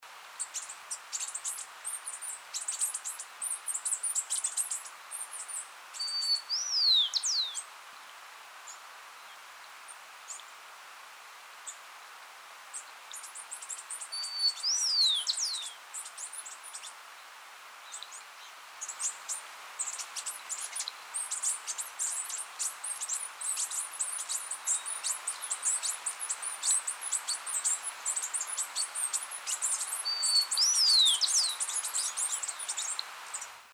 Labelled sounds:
Lacrimose Mountain Tanager (Anisognathus lacrymosus)
- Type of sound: song
- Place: Finca La Carbonera (canon del rio Toche), Tolima, Colombia
- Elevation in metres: 2800
- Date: 1998-06-10 12:13